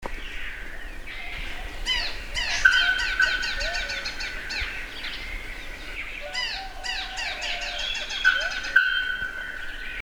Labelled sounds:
Grey-hooded Flycatcher (Mionectes rufiventris)
- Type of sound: song
- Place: São Luiz do Paraitinga, São Paulo, Brazil
- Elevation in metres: 1000
- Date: 2011-11-02 11:30